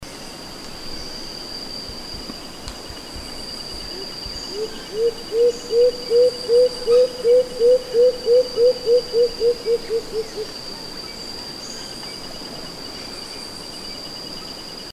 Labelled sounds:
Yellow-bibbed Fruit Dove (Ptilinopus solomonensis)
- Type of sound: song
- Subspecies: ocularis
- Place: Chupukama Ridge Guadalcanal 1360m, Solomon Islands
- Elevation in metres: 1350
- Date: 2015-09-15 14:23